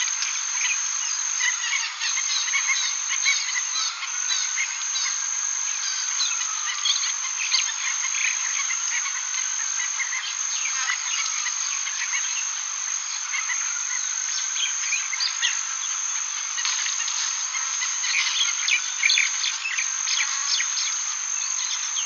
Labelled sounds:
Black-necked Stilt (Himantopus mexicanus)
- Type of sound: call
- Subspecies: knudseni
- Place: Hanalei NWR, Kauai County, Hawaii, United States
- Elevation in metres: 10
- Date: 2019-10-09 13:31